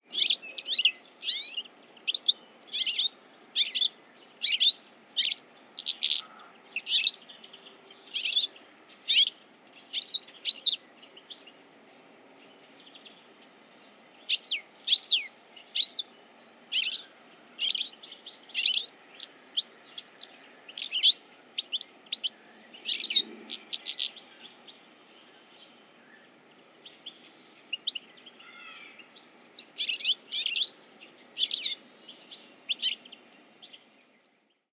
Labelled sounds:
European Goldfinch (Carduelis carduelis)
- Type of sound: song
- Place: Umeå stad, Västerbottens län, Sweden
- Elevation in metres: 10
- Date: 2022-02-07 13:00